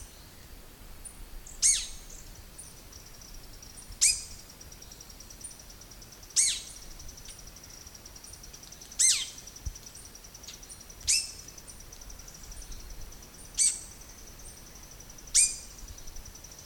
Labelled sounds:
Black-throated Grosbeak (Saltator fuliginosus)
- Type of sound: call
- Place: São Bento do Sul, Santa Catarina, Brazil
- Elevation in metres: 600
- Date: 2020-04-04 10:30
- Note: APA RIO VERMELHO HUMBOLDT